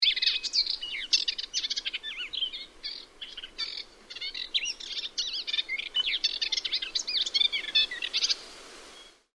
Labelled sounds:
Melodious Warbler (Hippolais polyglotta)
- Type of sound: song
- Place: Shai Hills Resource Reserve, Ghana
- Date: 2022-03-10 08:00